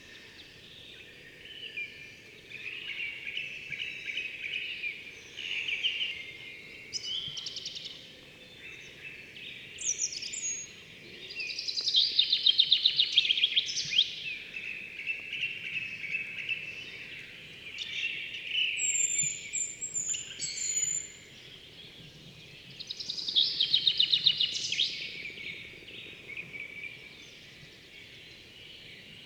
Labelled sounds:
Hazel Grouse (Tetrastes bonasia)
- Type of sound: song